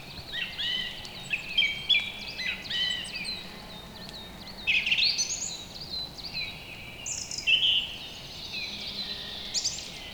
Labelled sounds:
Song Thrush (Turdus philomelos)
- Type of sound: song
- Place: Gemeinde Düns (near Düns), Feldkirch, Vorarlberg, Austria
- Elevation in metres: 650
- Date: 2021-02-27 07:30